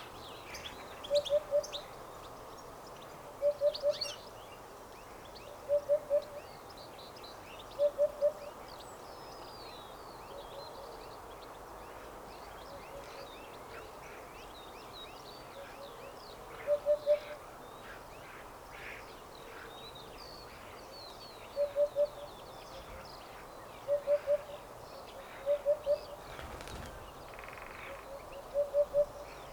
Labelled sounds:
Eurasian Hoopoe (Upupa epops)
- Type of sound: song